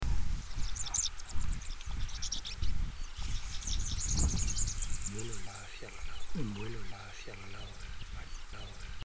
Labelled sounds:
Greater Yellow Finch (Sicalis auriventris)
- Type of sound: flight call, song
- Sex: male
- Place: Cerro Curamalal (Serranías de Ventania), Pdo. Saavedra, Pcia. Buenos Aires, Argentina
- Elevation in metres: 950
- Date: 2015-11-30 09:00
- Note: Sicalis holmbergi: Fig3Aa BLL 483-00. Song in flight display. Lopez-Lanus (2017) A new species of Yellow-Finch (Thraupidae: Sicalis) from